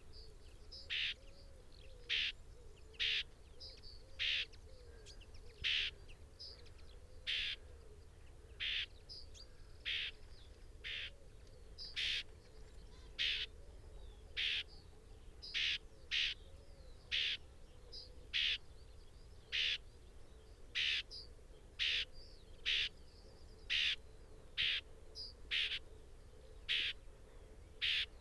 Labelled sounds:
Common Whitethroat (Curruca communis)
- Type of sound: call